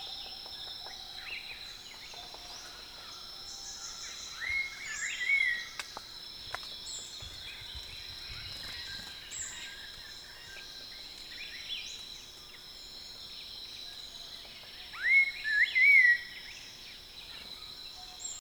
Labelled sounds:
Abbott's Babbler (Malacocincla abbotti)
- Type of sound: song